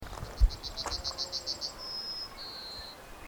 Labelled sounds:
Yellowhammer (Emberiza citrinella)
- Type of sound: song
- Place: Waitati, Dunedin City, Otago, New Zealand
- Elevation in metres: 380
- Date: 2014-01-04